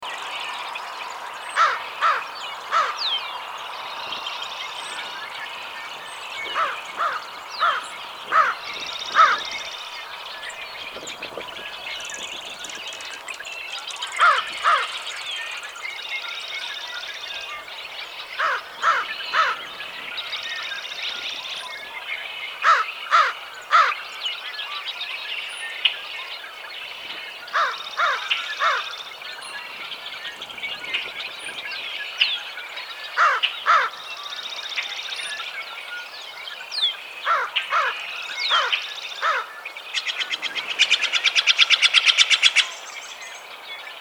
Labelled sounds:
Dark-eyed Junco (Junco hyemalis)
- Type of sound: call
- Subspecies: caniceps
- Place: Moose Visitor Center, Jackson Co., Colorado, United States
- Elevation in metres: 2800
- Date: 2015-04-24 13:36